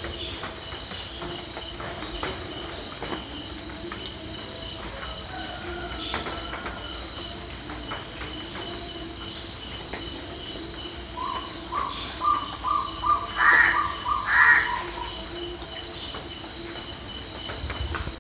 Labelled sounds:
Jungle Owlet (Glaucidium radiatum)
- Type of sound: call